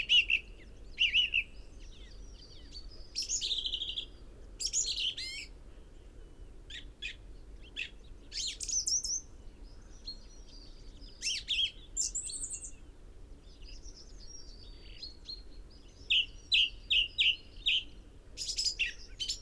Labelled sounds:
Song Thrush (Turdus philomelos)
- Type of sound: song